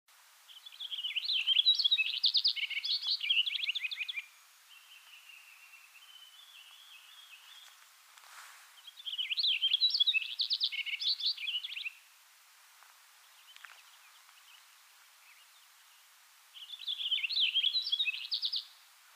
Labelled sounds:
Cassin's Finch (Haemorhous cassinii)
- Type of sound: imitation, song
- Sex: male
- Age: adult
- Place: Glacier Trail, Great Basin N.P., Nevada, United States
- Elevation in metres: 3100
- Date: 2018-06-08 08:03
- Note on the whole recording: one of the four birds in the 7:57 am recording, singing from inside a conifer; interval shortened at 1:11, after which many slurred calls; adult male on exposed perch on top of 20m spruce; interval shortened at 2:55, then a few more songs